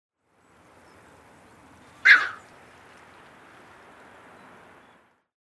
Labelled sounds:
Yellow-crowned Night Heron (Nyctanassa violacea)
- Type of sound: flight call
- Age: adult
- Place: Tijuana Slough NWR, trail from south end of 5th street, Imperial Beach, California, United States
- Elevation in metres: 0
- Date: 2021-05-01 07:29
- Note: an adult took flight across the marsh and called at takeoff